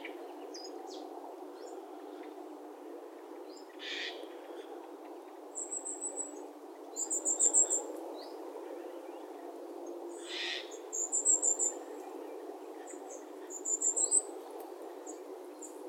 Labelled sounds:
Goldcrest (Regulus regulus)
- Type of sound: call